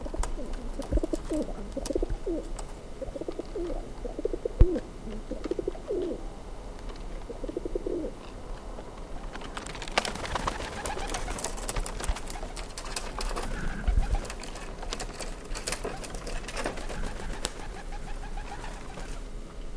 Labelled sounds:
Rock Dove (Columba livia)
- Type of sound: call
- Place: Notre-Dame-de-l'Île-Perrot, Vaudreuil-Soulanges Regional County Municipality, Quebec, Canada
- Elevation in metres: 20
- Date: 2014-03-08 16:48
- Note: Pair of Feral Pigeons atop a gazebo-type structure (only one vocalizing). Another pigeon from a nearby structure tried to land on this structure and it started a little scuffle (0:09) which ended when it landed to a nearby tree instead. Recorded with a Sennheiser ME66/K6 mic on a Olympus LS-14 recorder Modifications: None